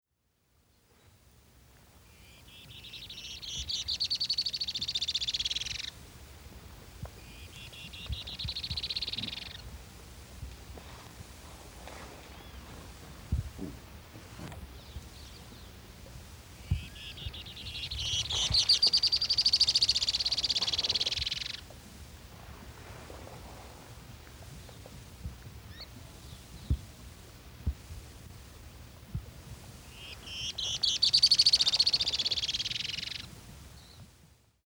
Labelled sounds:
Many-striped Canastero (Asthenes flammulata)
- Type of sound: song
- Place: Abra Barro Negro, Amazonas, Peru
- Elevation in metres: 3670
- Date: 2006-02-24 09:00